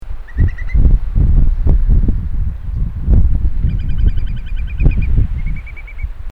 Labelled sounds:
Eurasian Whimbrel (Numenius phaeopus)
- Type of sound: flight call
- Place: Road End (near Virkie), Shetland Islands, Scotland, United Kingdom
- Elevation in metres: 0
- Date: 2020-04-20 14:30